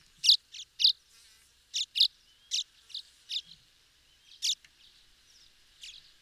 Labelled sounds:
Mangrove Swallow (Tachycineta albilinea)
- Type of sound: flight call
- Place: Topolobampo, Ahome, Sinaloa, Mexico
- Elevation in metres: 0
- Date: 2020-03-04 12:00